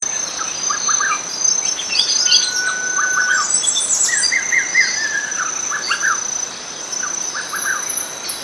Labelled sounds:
Rufous Nightjar (Antrostomus rufus)
- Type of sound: song
- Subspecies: rufus
- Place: Presidente Figueiredo, Amazonas, Brazil
- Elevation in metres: 70
- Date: 2019-08-03 6:48